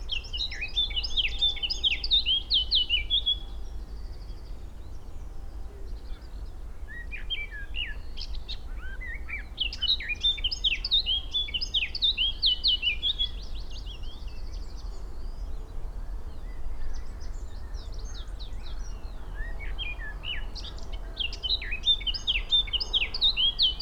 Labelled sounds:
Eurasian Blackcap (Sylvia atricapilla)
- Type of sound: song